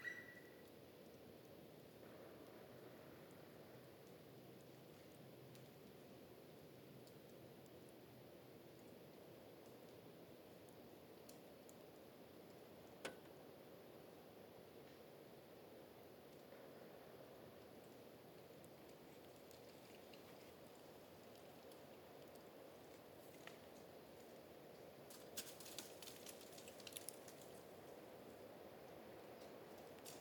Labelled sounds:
Black Woodpecker (Dryocopus martius)